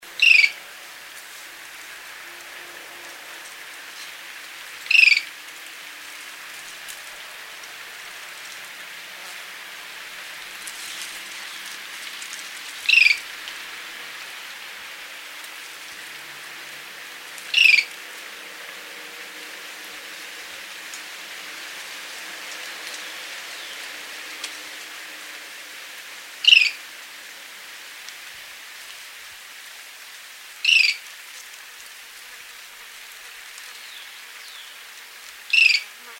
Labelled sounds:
Cinnamon-breasted Tody-Tyrant (Hemitriccus cinnamomeipectus)
- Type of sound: song
- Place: ACP Abra Patricia-Alto Nieva, San Martín, Peru
- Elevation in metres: 1900
- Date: 2003-09-04 12:30